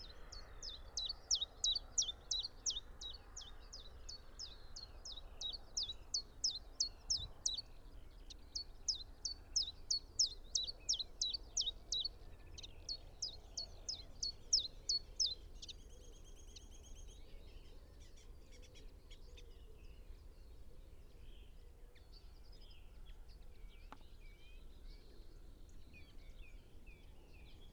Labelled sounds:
Common Chiffchaff (Phylloscopus collybita)
- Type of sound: song
- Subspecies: collybita
- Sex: male
- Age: adult
- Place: Ryedale District (near West Lutton), North Yorkshire, England, United Kingdom
- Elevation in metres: 80
- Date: 2023-04-05 07:58
- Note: Chiffchaff song ... not edited ... background noise ... stopped singing to chase a linnet